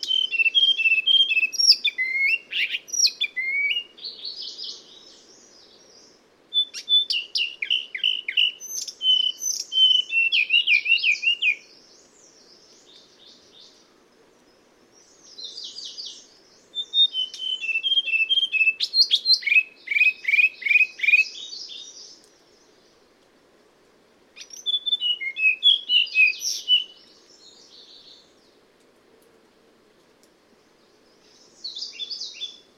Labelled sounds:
Chinese Blue Flycatcher (Cyornis glaucicomans)
- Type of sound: song